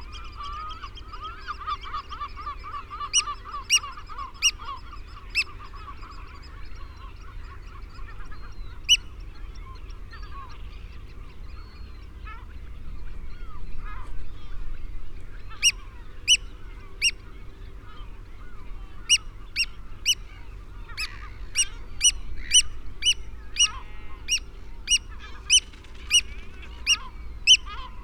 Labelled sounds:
Eurasian Oystercatcher (Haematopus ostralegus)